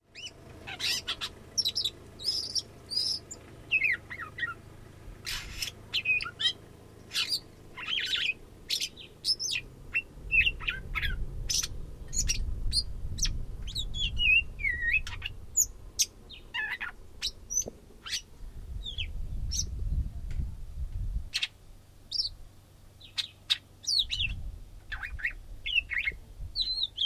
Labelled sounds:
Mocking Cliff Chat (Thamnolaea cinnamomeiventris)
- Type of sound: song
- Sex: male
- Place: Kruger Park, Ehlanzeni, Mpumalanga, South Africa
- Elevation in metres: 240
- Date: 2017-03-29 12:00
- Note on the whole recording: Very tame bird singing from picnic area and allowing very close approach; several cuts of same bird included here